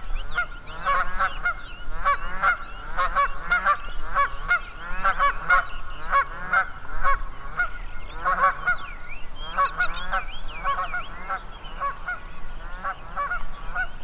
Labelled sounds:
Canada Goose (Branta canadensis)
- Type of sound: call